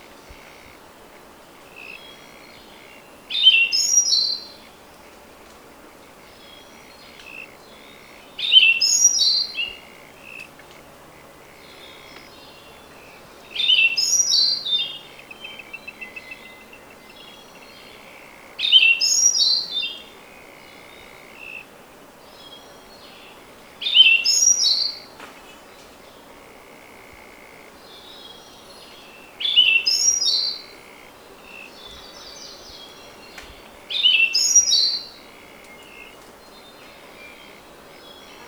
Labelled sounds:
Black-headed Nightingale-Thrush (Catharus mexicanus)
- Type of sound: song